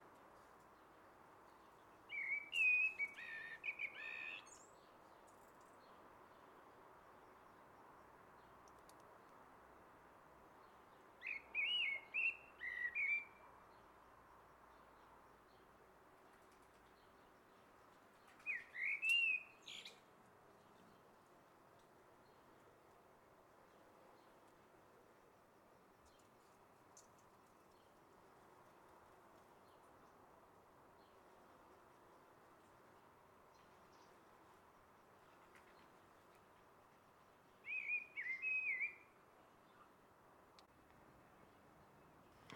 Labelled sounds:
Common Blackbird (Turdus merula)
- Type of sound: song
- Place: Arruda dos Vinhos, Arruda dos Vinhos, Lisboa, Portugal
- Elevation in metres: 130
- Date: 2017-06-22 21:00
- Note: Unedited record, ME66 + ZOOMH5